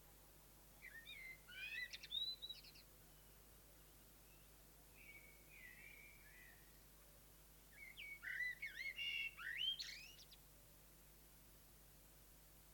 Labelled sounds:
Common Blackbird (Turdus merula)
- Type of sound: dawn song